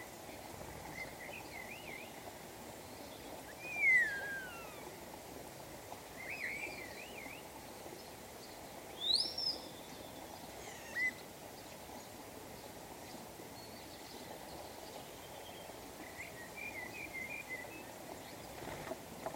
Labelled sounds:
Common Starling (Sturnus vulgaris)